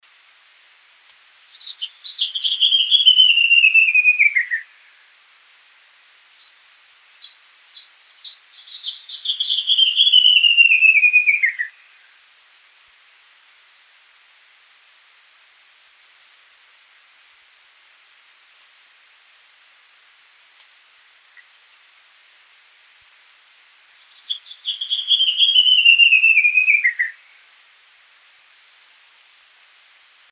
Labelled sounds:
Malagasy Paradise Flycatcher (Terpsiphone mutata)
- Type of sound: song
- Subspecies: mutata
- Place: Masoala National Park, Madagascar
- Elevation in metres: 20
- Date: 2012-10-28